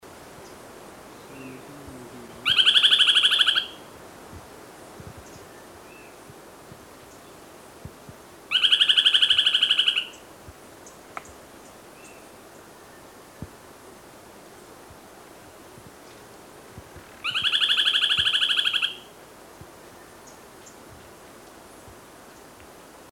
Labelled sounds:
Spillmann's Tapaculo (Scytalopus spillmanni)
- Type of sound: scold of juvenile
- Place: Antioquia: Mesenia, Colombia
- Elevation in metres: 2330
- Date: 2004-08-22 09:53